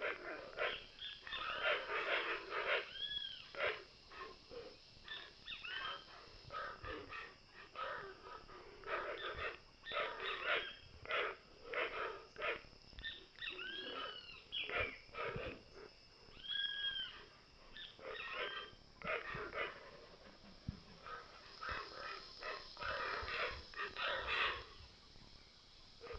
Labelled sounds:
Hoatzin (Opisthocomus hoazin)
- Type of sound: call